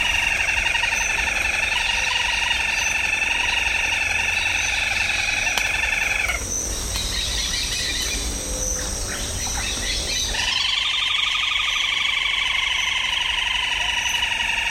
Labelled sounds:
Black-banded Crake (Laterallus fasciatus)
- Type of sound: song
- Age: adult
- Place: Piamonte, Cauca, Colombia
- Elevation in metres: 290
- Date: 2019-12-29 07:10
- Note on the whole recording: Borde de bosque inundable con potreros a su alrededor y próximo a vegetación primaria. Audio amplificado y normalizado